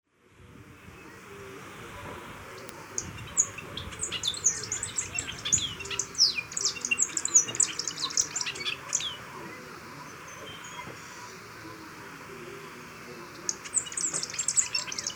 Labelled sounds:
Golden-rumped Euphonia (Chlorophonia cyanocephala)
- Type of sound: song
- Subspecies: insignis
- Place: Azuay: 1 km S Girón, Ecuador
- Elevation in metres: 1900
- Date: 1993-02-10